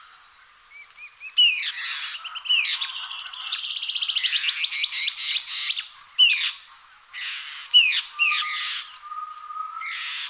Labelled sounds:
Band-tailed Antbird (Hypocnemoides maculicauda)
- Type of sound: call, song
- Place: Pantanal, Pixaim area, Mato Grosso, Brazil
- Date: 2005-07-31 08:30
- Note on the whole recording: ID certainty 100%. (Archiv. tape 378 side B track 36 seq. A)